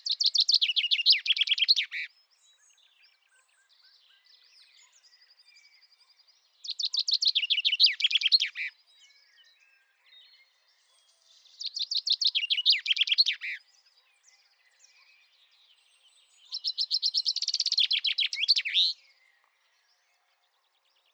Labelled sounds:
Common Chaffinch (Fringilla coelebs)
- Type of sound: song